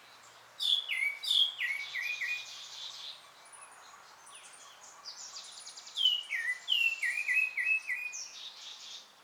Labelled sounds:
Rüppell's Robin-Chat (Cossypha semirufa)
- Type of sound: imitation, song
- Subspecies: intercedens
- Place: Near Kabete Springs, Lower Kabete, Nairobi County, Kenya
- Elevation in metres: 1800
- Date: 2022-05-16 11:01
- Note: Bird singing in wooded garden near remnant forest. Amplified and high pass filter applied using Audacity